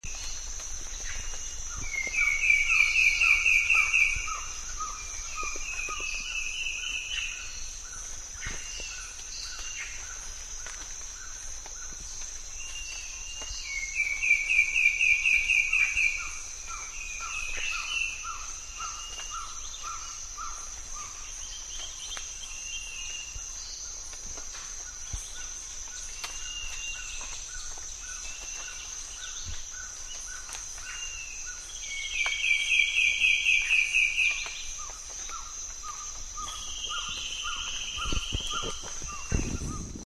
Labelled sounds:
Sooty Antbird (Percnostola fortis)
- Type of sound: song
- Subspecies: fortis
- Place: Gareno Lodge, 80km east of Tena, Napo, Ecuador
- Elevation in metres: 400
- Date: 2007-07-03 7:40